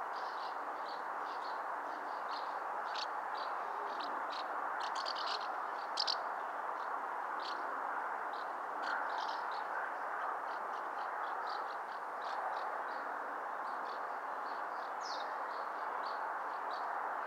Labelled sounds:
Common House Martin (Delichon urbicum)
- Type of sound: flight call